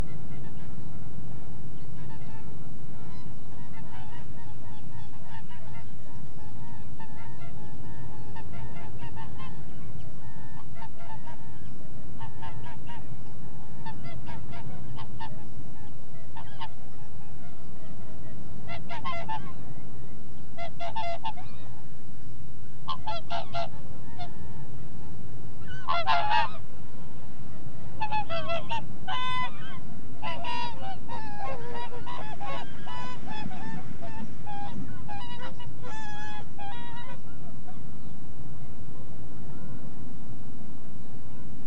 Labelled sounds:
Whooper Swan (Cygnus cygnus)
- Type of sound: flight call
- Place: Carne, Wexford, County Wexford, Ireland
- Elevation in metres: 0
- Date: 2022-10-08 07:30